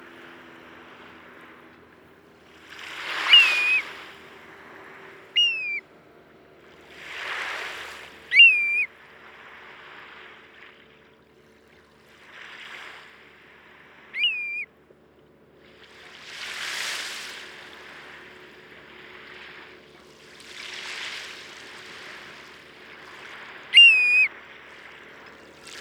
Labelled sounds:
Grey Plover (Pluvialis squatarola)
- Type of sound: call
- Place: Viareggio, Lucca, Tuscany, Italy
- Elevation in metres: 0
- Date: 2013-10-05 13:30
- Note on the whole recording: 2 birds feeding on a small beach of a touristic harbour